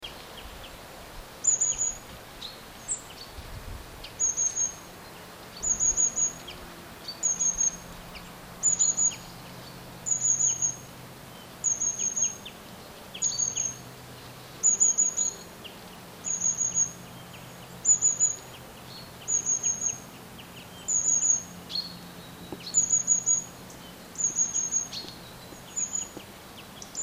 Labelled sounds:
Long-tailed Tit (Aegithalos caudatus)
- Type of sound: call
- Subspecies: taiti
- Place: Biscarrosse, Landes, Aquitaine, France
- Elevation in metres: 20
- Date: 2013-10-11 11:00
- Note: A group of 3-4 birds flying from branch to branch among aquatic vegetation above a stream between two lakes. Very active and calling continuously